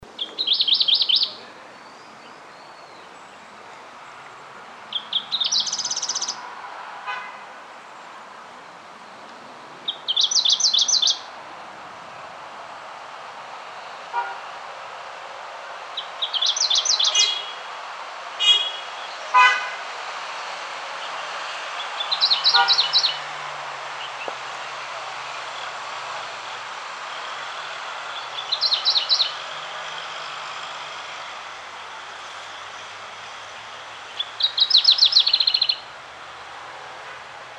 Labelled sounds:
Grey-crowned Warbler (Phylloscopus tephrocephalus)
- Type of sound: song
- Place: Qipanshang National Forest Park, Kunming Shi, Yunnan Sheng, China
- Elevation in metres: 2400
- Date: 2002-06-23 08:09